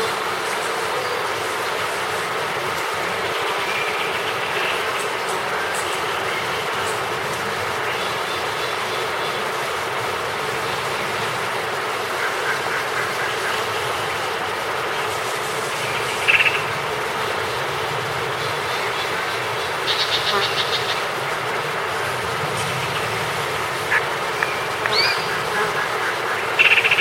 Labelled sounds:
Yellow-breasted Chat (Icteria virens)